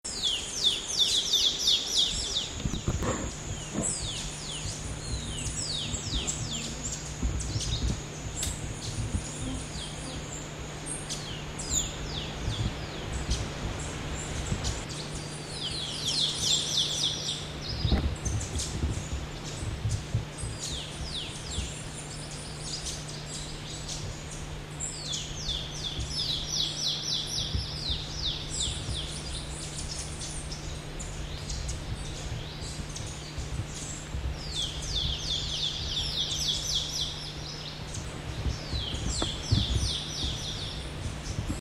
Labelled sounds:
Russet Antshrike (Thamnistes anabatinus)
- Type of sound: song
- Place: Altos del Maria, Panama
- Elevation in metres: 950
- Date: 2007-01-07 11:00